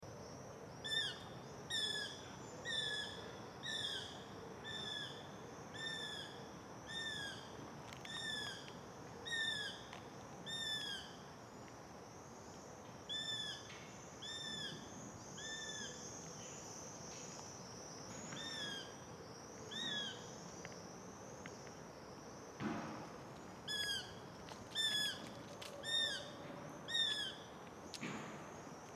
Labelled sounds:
Eurasian Sparrowhawk (Accipiter nisus)
- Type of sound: begging call
- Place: Stromovka, Prague, Czech Republic
- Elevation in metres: 200
- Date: 2011-07-19 7:42
- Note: probably begging call of juvenile sparrowhawk flying over from tree to tree. There were 3-4 juv. sparrowhawks at the site. Determined visually. They are trying to hunt also - the magpie, jay, green woodpecker etc., but the birds take it easy, do not warn etc. :-) Recorded using Fostex FR-2LE, Sennheiser ME-67, HPF On on both devices